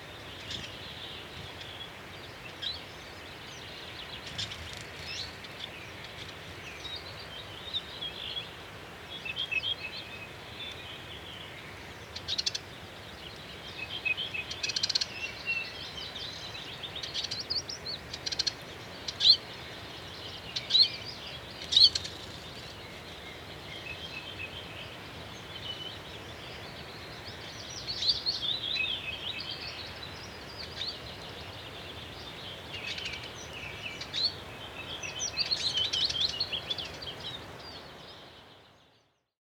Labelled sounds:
Eurasian Siskin (Spinus spinus)
- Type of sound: song